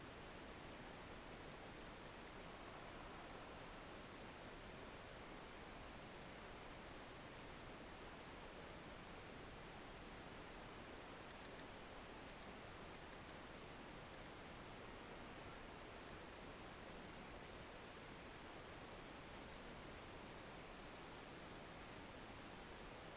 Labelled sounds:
Hawfinch (Coccothraustes coccothraustes)
- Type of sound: call
- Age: adult
- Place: Dubrava, Brescki rajon, Brest Region, Belarus
- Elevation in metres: 160
- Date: 2021-07-23 09:42
- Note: May be this is Common Blackbird at the beginning of the recording? At the end is European Robin I think